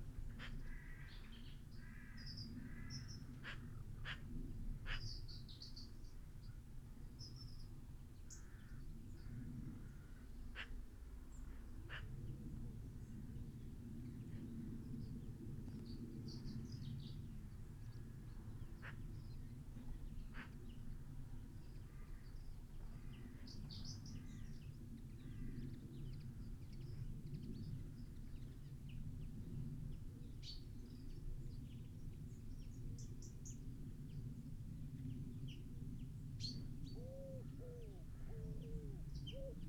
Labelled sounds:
Eurasian Magpie (Pica pica)
- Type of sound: call